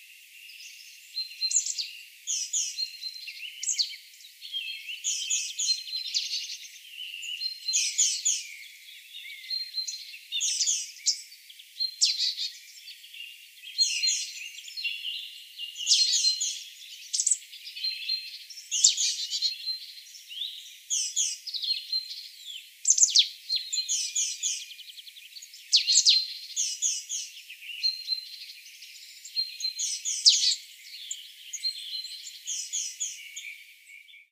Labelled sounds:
Marsh Tit (Poecile palustris)
- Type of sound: call